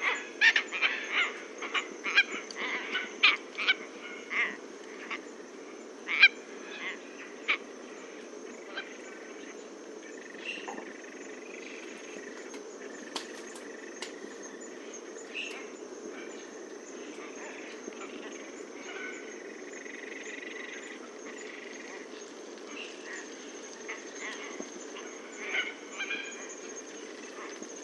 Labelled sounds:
Red-tailed Tropicbird (Phaethon rubricauda)
- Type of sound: call